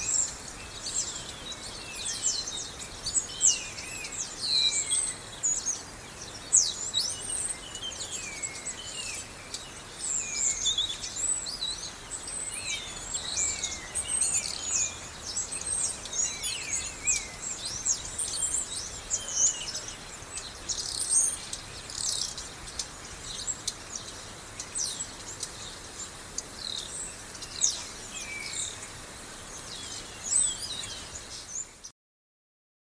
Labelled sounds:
Spotless Starling (Sturnus unicolor)
- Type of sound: song